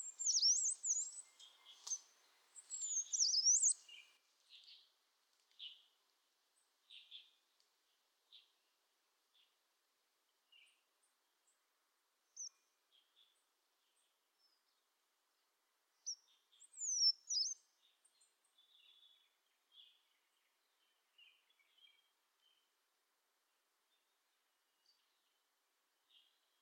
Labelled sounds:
Yellow-browed Warbler (Phylloscopus inornatus)